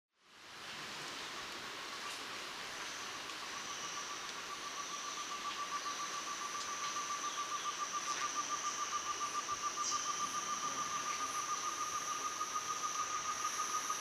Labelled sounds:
Schwartz's Antthrush (Chamaeza turdina)
- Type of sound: song
- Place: Piedra del Amor, Huila, Colombia
- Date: 2021-11-15 11:00